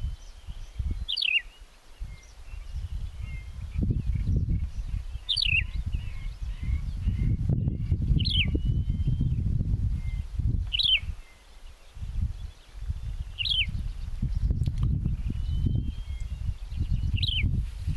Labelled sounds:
Eastern Clapper Lark (Mirafra fasciolata)
- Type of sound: call